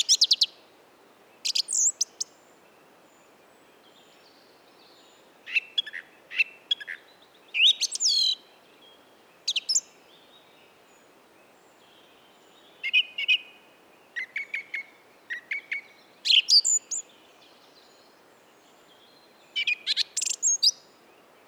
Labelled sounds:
Song Thrush (Turdus philomelos)
- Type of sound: song